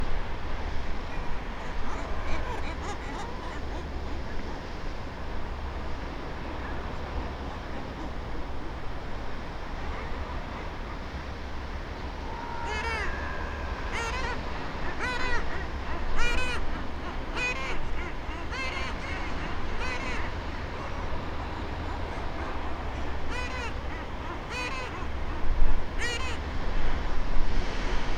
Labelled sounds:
Common Murre (Uria aalge)
- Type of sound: call
- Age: adult
- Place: Bempton Cliffs, East Riding of Yorkshire, England, United Kingdom
- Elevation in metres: 60
- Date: 2019-12-13 10:09
- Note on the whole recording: Guillemot call ... not filtered ... SASS ... background noise ... apparently the birds visit the ledges during the winter